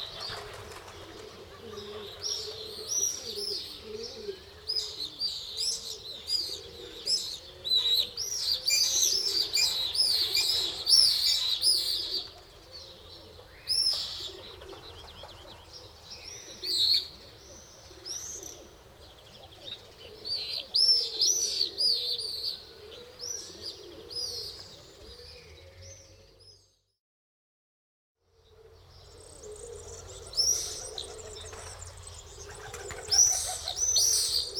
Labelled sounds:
Pallid Swift (Apus pallidus)